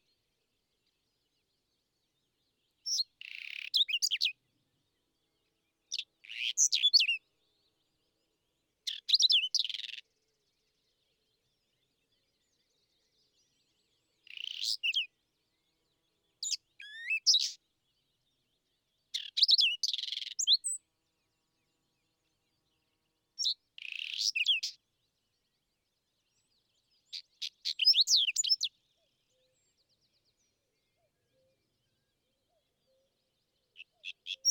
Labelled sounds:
Whinchat (Saxicola rubetra)